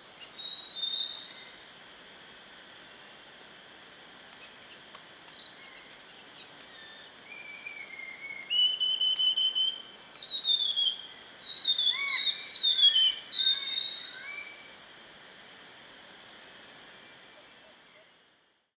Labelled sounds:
Yellow-bellied Gerygone (Gerygone chrysogaster)